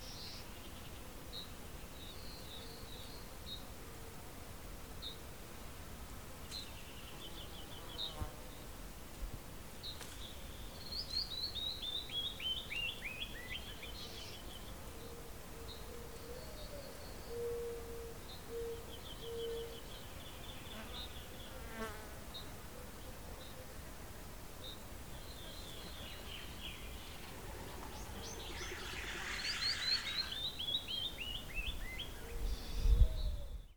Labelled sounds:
Canyon Wren (Catherpes mexicanus)
- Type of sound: song